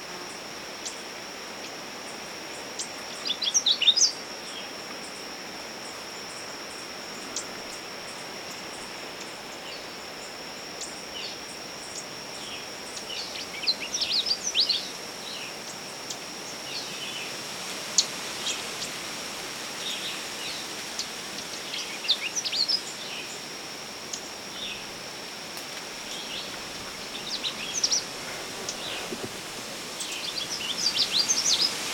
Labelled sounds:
Canada Warbler (Cardellina canadensis)
- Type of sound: song